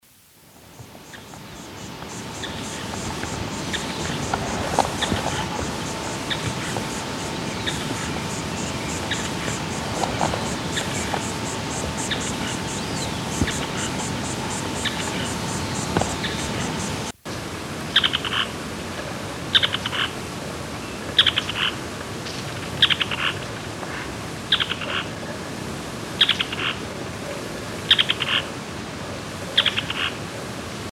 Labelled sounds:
Zimmer's Tapaculo (Scytalopus zimmeri)
- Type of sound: s natural, rest after pb
- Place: Chuquisaca: Portillo 3000 song, first, Bolivia
- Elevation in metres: 17
- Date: 1995-04-09